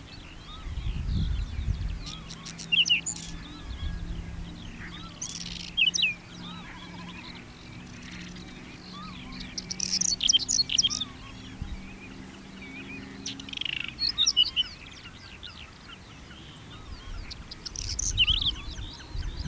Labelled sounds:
Whinchat (Saxicola rubetra)
- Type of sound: song